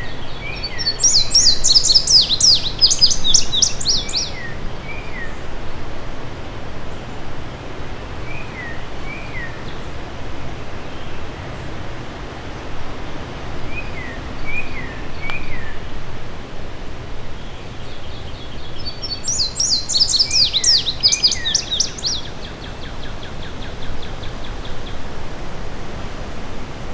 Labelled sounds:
Indigo Bunting (Passerina cyanea)
- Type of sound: song